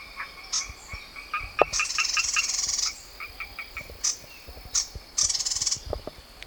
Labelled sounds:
Mountain Tailorbird (Phyllergates cucullatus)
- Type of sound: alarm call
- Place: North Taliabu, Kepulauan Sula, North Maluku, Indonesia
- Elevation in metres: 800
- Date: 2013-12-06 15:00
- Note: Slight noise removal. Agitated, responding to playback